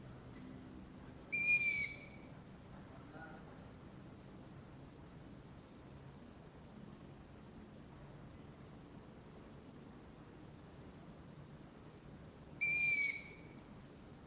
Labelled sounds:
Long-eared Owl (Asio otus)
- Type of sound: begging call
- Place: Ravenna, Provincia di Ravenna, Emilia-Romagna, Italy
- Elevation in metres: 0
- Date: 2020-07-05 22:50